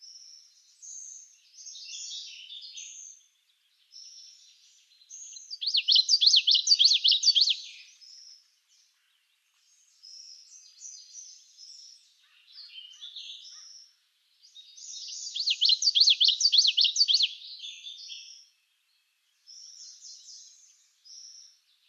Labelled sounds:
Common Yellowthroat (Geothlypis trichas)
- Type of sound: song